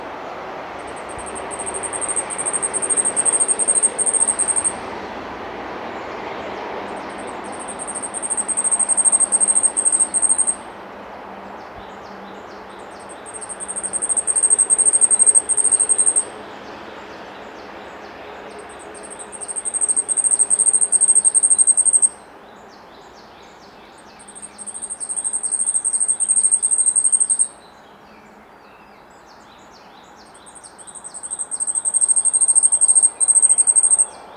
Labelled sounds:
Asian Stubtail (Urosphena squameiceps)
- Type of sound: song
- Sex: male
- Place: Yeongweol, Gangwon-do, South Korea
- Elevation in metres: 240
- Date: 2023-05-16 06:24